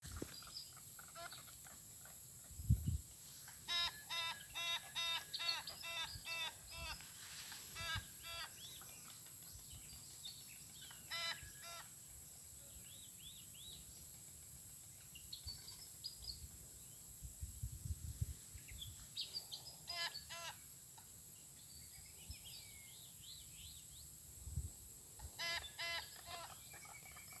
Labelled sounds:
Little Black Cormorant (Phalacrocorax sulcirostris)
- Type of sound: call
- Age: adult
- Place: Fogg Dam, Litchfield Municipality, Northern Territory, Australia
- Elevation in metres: 10
- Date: 2022-04-16 09:24
- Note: loud high-pitched nasally honk; also deep low-volume clucking